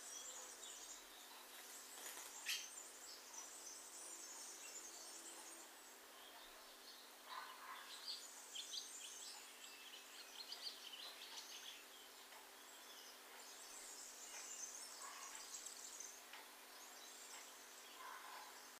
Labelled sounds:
Barn Swallow (Hirundo rustica)